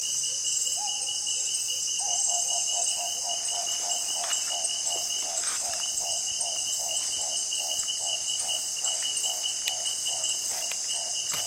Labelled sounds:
Yellow-billed Turaco (Tauraco macrorhynchus)
- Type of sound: call
- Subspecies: macrorhynchus
- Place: Walk into 'Abrafo forest'. From track W of R82. Near Odumase Abrafo. Near Kakum NP, Twifo, Central, Ghana
- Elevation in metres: 190
- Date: 2017-11-25 17:20